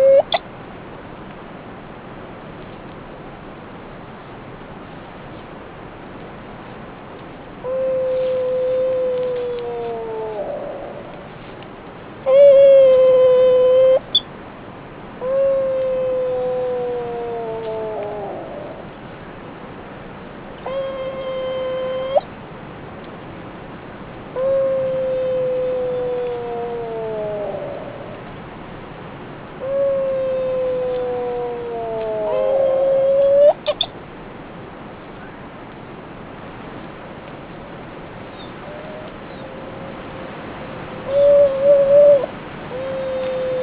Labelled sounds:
Magenta Petrel (Pterodroma magentae)
- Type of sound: call